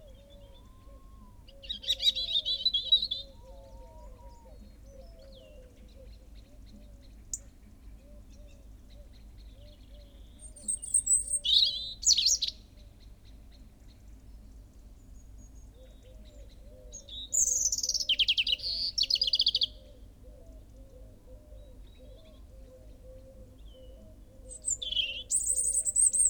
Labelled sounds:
European Robin (Erithacus rubecula)
- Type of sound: song